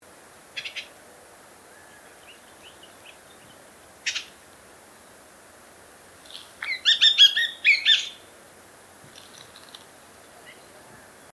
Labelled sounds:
Bullock's Oriole (Icterus bullockii)
- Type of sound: call, song
- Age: adult
- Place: Palo Verde Ecological Reserve, Riverside County, California, United States
- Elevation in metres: 90
- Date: 2021-04-28 06:30
- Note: About 20m away in planted cottonwood area near river